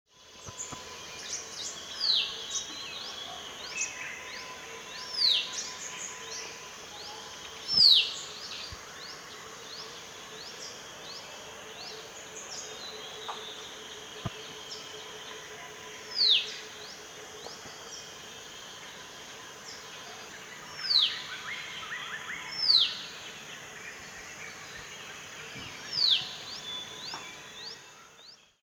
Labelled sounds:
Purple-throated Cuckooshrike (Campephaga quiscalina)
- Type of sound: song
- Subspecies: martini
- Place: Kakamega National Park, Kakamega, Kenya
- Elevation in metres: 1600
- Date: 2017-12-04 14:00